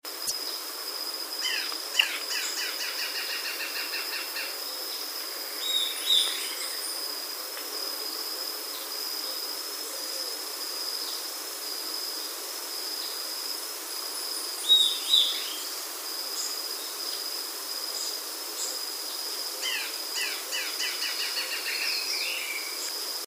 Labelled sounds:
Grey-hooded Flycatcher (Mionectes rufiventris)
- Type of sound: song
- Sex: male, uncertain
- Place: RPPN Vale dos Ipês, Cláudio, Minas Gerais, Brazil
- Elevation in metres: 800
- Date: 2021-01-10 07:00